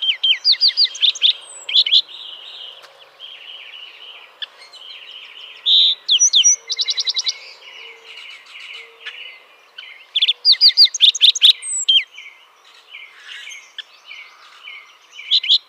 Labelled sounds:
Lark Sparrow (Chondestes grammacus)